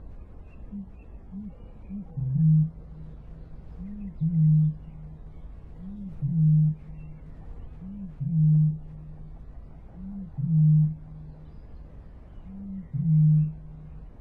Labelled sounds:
Eurasian Bittern (Botaurus stellaris)
- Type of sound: song
- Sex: male
- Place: Svätá Mária, Trebišov District, Košice Region, Slovakia
- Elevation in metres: 120
- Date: 2017-03-31 04:30
- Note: Beginning of the breeding season. Male active mainly 4:00-5:00 AM. Low pass filter applied